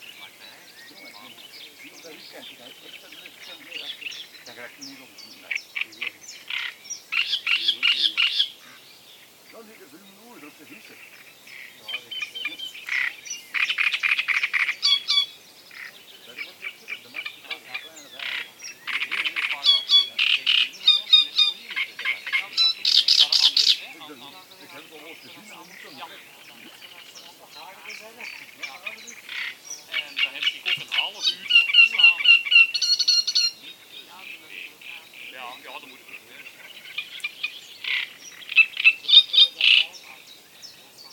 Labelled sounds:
Great Reed Warbler (Acrocephalus arundinaceus)
- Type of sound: song